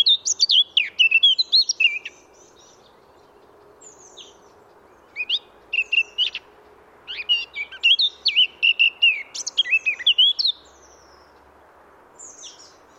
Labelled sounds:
Eurasian Blackcap (Sylvia atricapilla)
- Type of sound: song